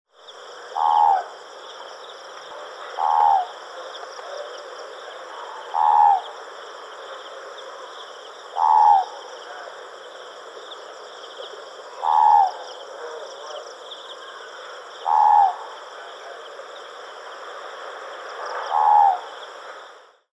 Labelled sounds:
Andaman Hawk-Owl (Ninox affinis)
- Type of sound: song
- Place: Road to Chidya Tapu, South Andaman County, Andaman and Nicobar Islands, India
- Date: 2017-04-21 18:45